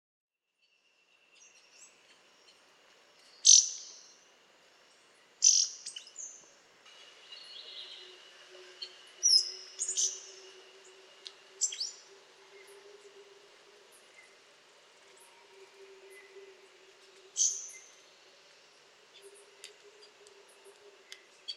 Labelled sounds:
Yellow-green Grosbeak (Caryothraustes canadensis)
- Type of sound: call
- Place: Mozeskreek area, W Suriname, Suriname
- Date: 2014-03-11 09:00